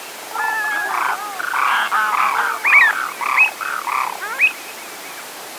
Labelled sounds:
Demoiselle Crane (Grus virgo)
- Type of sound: call
- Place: Ikh Tashgay, Dornod, Mongolia
- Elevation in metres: 700
- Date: 2019-07-22 04:00
- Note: Ruddy Shelduck and Avocet in the background